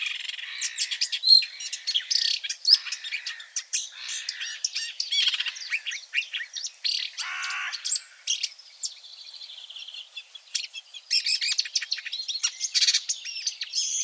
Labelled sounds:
Marsh Warbler (Acrocephalus palustris)